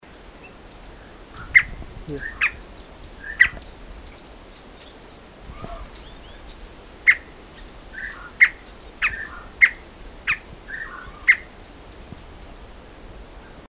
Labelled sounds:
Rusty-cheeked Scimitar Babbler (Erythrogenys erythrogenys)
- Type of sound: duet, song
- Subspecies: erythrogenys
- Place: Jungle Lore Birding Lodge, Pangot, Uttarakhand, India
- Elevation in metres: 2200
- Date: 2011-03-01
- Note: Close one call note then joined from down slope by another